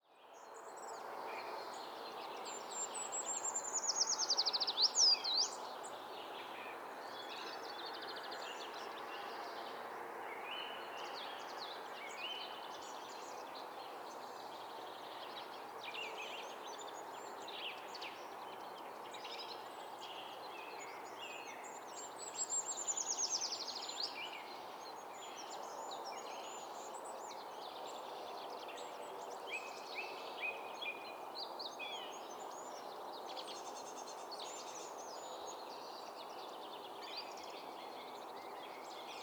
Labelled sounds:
Eurasian Treecreeper (Certhia familiaris)
- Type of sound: song
- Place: Rheindelta - Rheinholz, Gaißau, Vorarlberg, Austria
- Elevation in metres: 420
- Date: 2022-02-18 08:45